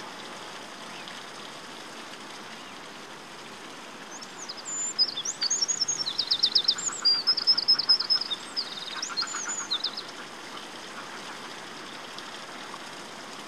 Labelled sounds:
Eurasian Wren (Troglodytes troglodytes)
- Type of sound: song